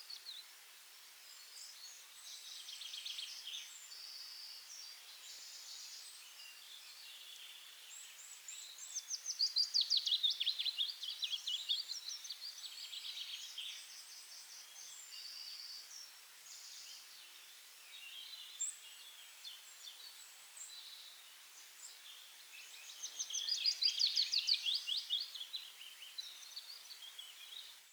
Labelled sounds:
Willow Warbler (Phylloscopus trochilus)
- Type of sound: song